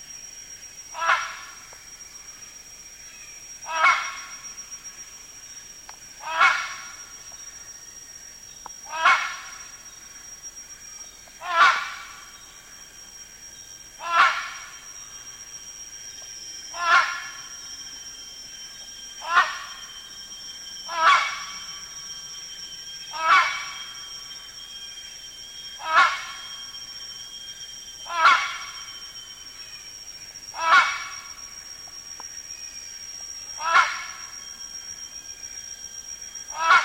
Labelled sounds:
Rhinoceros Hornbill (Buceros rhinoceros)
- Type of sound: call